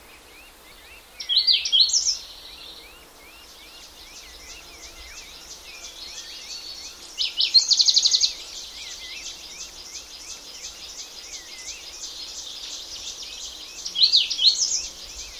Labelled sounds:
Martens's Warbler (Phylloscopus omeiensis)
- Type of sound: song
- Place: Lama Monastery, nr Wolong, Sichuan, China
- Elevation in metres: 2200
- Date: 2015-06-06 15:00